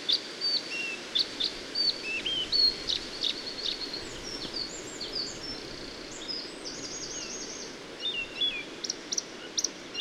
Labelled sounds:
Blyth's Reed Warbler (Acrocephalus dumetorum)
- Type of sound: song